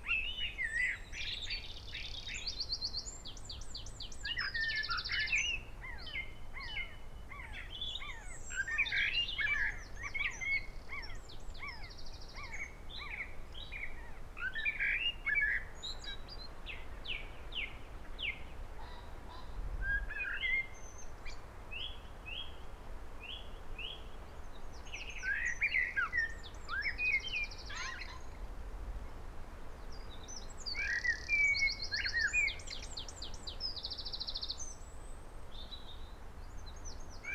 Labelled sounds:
Common Blackbird (Turdus merula)
- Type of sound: song